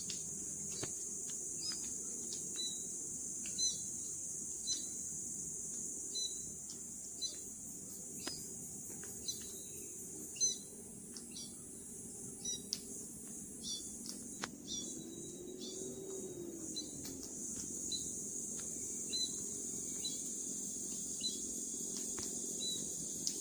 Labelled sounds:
Glossy Black Cockatoo (Calyptorhynchus lathami)
- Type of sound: begging call